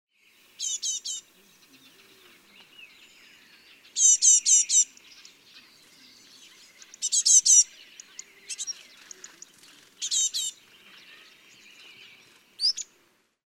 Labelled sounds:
Japanese Tit (Parus minor)